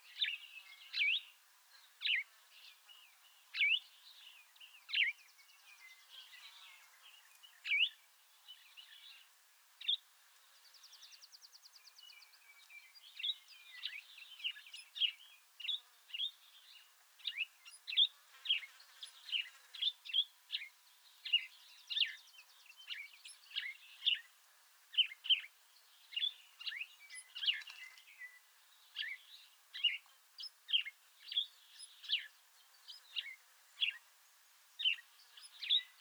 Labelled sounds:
Grey Vireo (Vireo vicinior)
- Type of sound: song